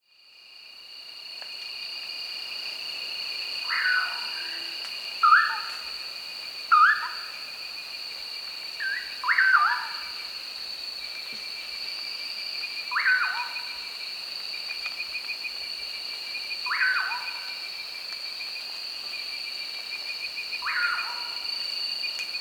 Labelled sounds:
Short-tailed Nighthawk (Lurocalis semitorquatus)
- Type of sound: flight call, song
- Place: Reserva Guaraní, Misiones, Argentina
- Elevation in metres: 460
- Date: 2018-10-14 18:30